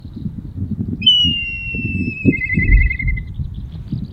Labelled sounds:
Black Kite (Milvus migrans)
- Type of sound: call
- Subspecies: lineatus
- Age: adult
- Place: Nemuro, Hokkaido, Japan
- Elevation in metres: 0
- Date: 2019-06-10 09:30